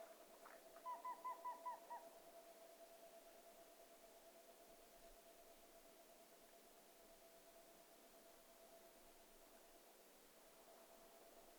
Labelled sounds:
Boreal Owl (Aegolius funereus)